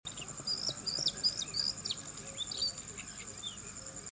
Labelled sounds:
Bluethroat (Luscinia svecica)
- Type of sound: song
- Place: saldipoand amreli gujarat india, India
- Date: 2011-11-07